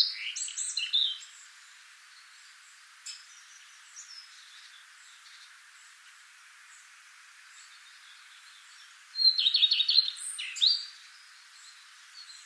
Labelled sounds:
Common Redstart (Phoenicurus phoenicurus)
- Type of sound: Song